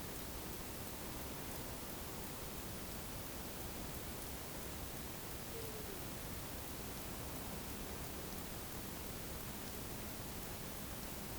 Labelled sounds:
Long-eared Owl (Asio otus)
- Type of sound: song